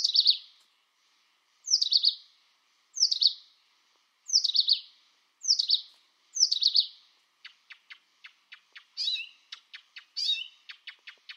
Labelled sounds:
Blyth's Reed Warbler (Acrocephalus dumetorum)
- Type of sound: song